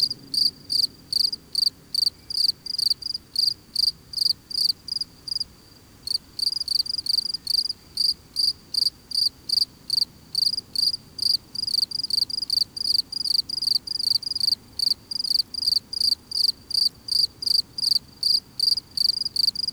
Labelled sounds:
Field Cricket (Gryllus campestris)
- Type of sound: calling song